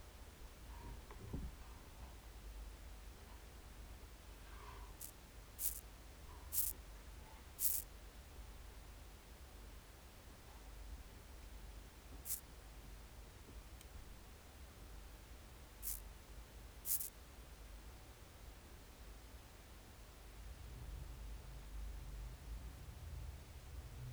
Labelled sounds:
Corsican Grasshopper (Chorthippus corsicus)
- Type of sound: calling song
- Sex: male
- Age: adult
- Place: Corsica, Col de Vergio, 28VII2006, France
- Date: 2006-08-26 15:01
- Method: studio recording
- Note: male B